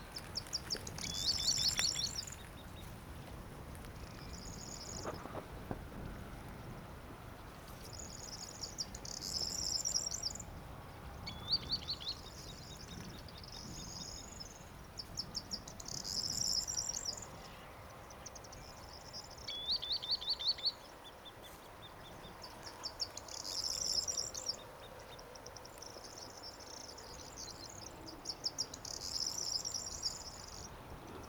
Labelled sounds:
Corn Bunting (Emberiza calandra)
- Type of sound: song
- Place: Gmina Książ Wielki (near Częstoszowice), Miechów County, Lesser Poland Voivodeship, Poland
- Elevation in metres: 240
- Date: 2022-04-22 18:30